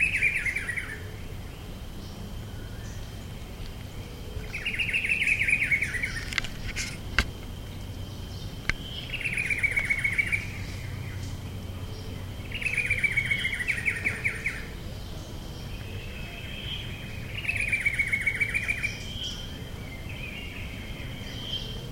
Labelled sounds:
Rufous-browed Peppershrike (Cyclarhis gujanensis)
- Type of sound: song